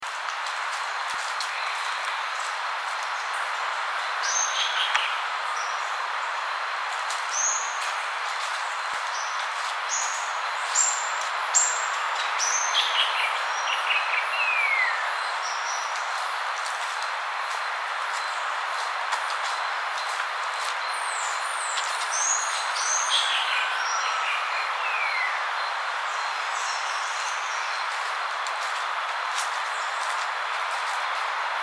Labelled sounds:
Black-winged Saltator (Saltator atripennis)
- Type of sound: call
- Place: SFF Otun-Quimbaya, Risaralda, Colombia
- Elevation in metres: 1900
- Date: 2014-02-12 09:30
- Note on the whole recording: Fast moving in midstory to subcanopy with small mixed flock